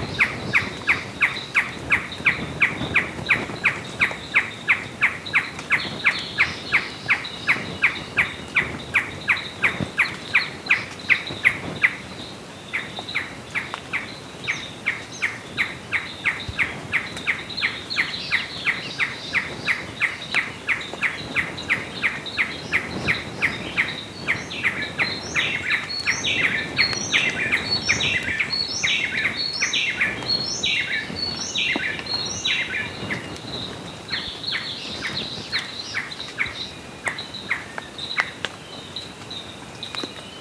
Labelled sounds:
Rufous-vented Tapaculo (Scytalopus femoralis)
- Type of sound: song